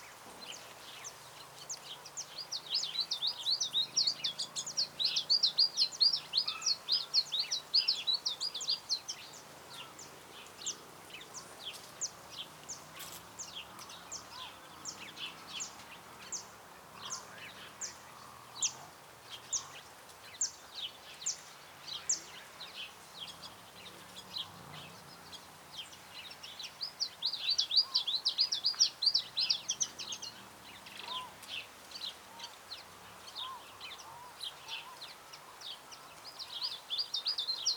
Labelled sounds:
Common Chiffchaff (Phylloscopus collybita)
- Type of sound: song